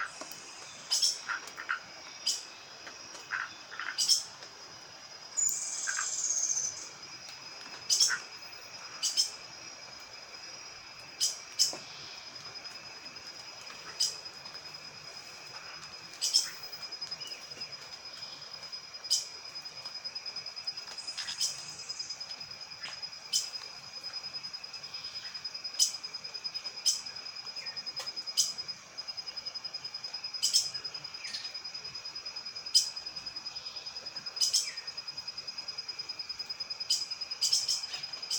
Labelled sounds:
Blue-black Grosbeak (Cyanoloxia cyanoides)
- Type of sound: call